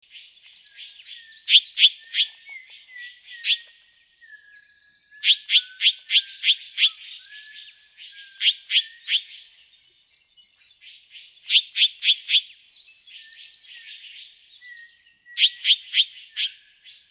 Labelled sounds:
Mexican Jay (Aphelocoma wollweberi)
- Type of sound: call
- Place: Cerro Lucero, San Luis Potosí, Mexico
- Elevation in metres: 2100
- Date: 2016-06-07 06:40
- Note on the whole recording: calls from the same flock as in XC330613